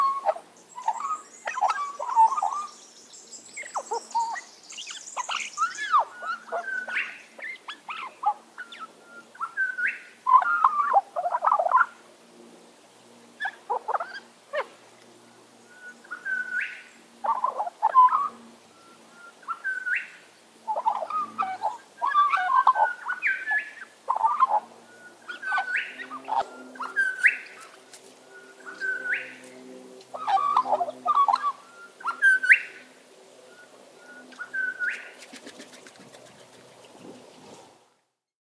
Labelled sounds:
Australian Magpie (Gymnorhina tibicen)
- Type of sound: subsong
- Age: juvenile
- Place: Deep Creek Conservation Park, Fleurieu Peninsula, South Australia, Australia
- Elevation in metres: 140
- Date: 2022-08-04 10:30
- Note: High Pass filter at 250hrtz Normalization at -3db Noise Reduction ay 12db A juvenile bird foraging the camp site lawns , not shy or afraid of people